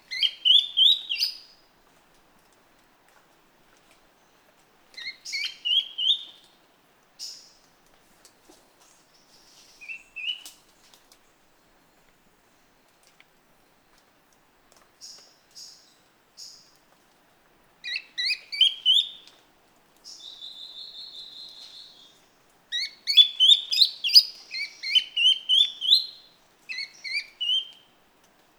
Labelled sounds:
Grey-throated Leaftosser (Sclerurus albigularis)
- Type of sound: song